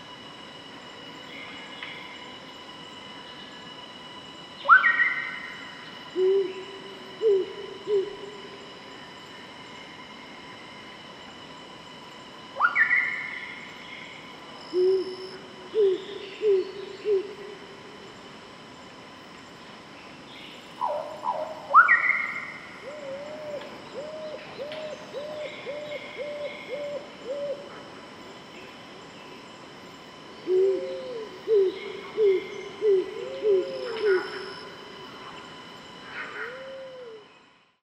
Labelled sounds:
Ivory-billed Coucal (Centropus menbeki)
- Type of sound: song